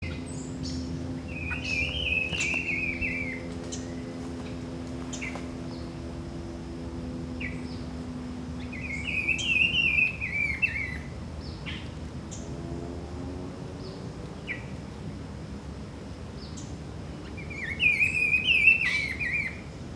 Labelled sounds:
Rufous-browed Peppershrike (Cyclarhis gujanensis)
- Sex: female
- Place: Ecoparque El Espino, Santa Tecla, La Libertad, El Salvador
- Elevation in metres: 1000
- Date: 2015-09-30 03:30